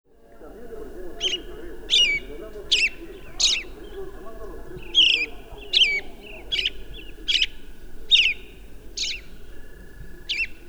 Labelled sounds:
American Robin (Turdus migratorius)
- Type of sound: song
- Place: San Jose del Pacifico, Oaxaca, Mexico
- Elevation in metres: 2600
- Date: 2019-02-13 19:00
- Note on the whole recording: Dusk song of a bird perched at the top of a 6-m pine. Equipmnet: Ornitronik parabola 23" mono, Tascam DC-40. Normalized recording